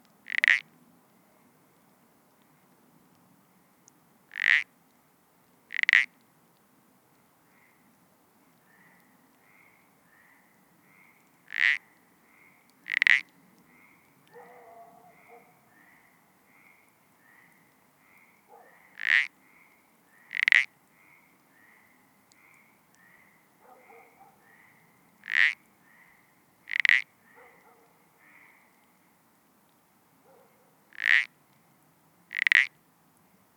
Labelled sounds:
Parsley Frog (Pelodytes punctatus)
- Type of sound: advertisement call